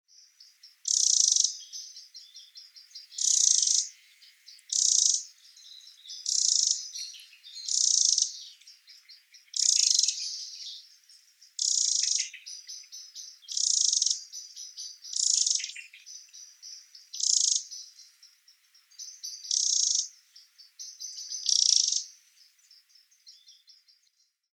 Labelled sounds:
Eurasian Wren (Troglodytes troglodytes)
- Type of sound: alarm call
- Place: Ezelwei N, Clingendael, Wassenaar, ZH, Netherlands
- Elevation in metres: 0
- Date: 2014-09-27 19:25